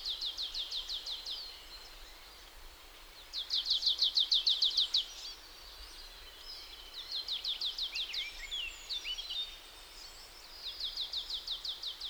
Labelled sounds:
Marsh Tit (Poecile palustris)